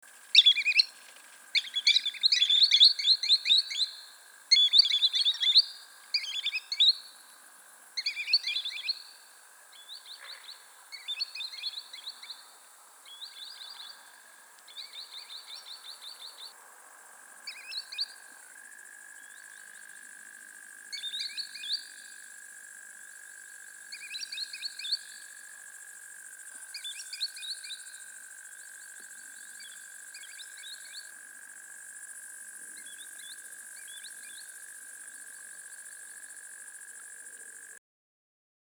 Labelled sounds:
Green Sandpiper (Tringa ochropus)
- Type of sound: call, flight call, song
- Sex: female, male
- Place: Abtorfung W Neuried b. Tankenrain, Weilheim-Schongau, Oberbayern, Bayern, Germany
- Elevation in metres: 550
- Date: 2019-07-18 21:51
- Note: when the dusk is falling a pair of Green Sandpipers fly from here to there, call to each other, sometimes both ore one very near to my microphone. Cut of a longer recording with a song like passage